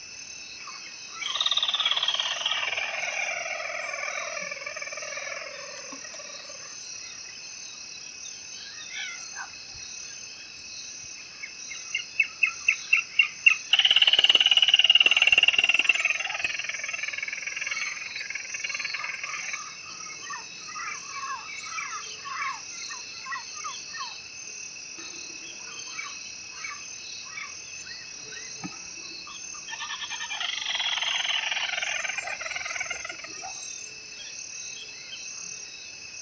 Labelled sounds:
Grey-breasted Crake (Laterallus exilis)
- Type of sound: call, song
- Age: adult
- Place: Campestre de Goiás, Campestre de Goiás, Goiás, Brazil
- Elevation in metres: 650
- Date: 2021-10-12 6:40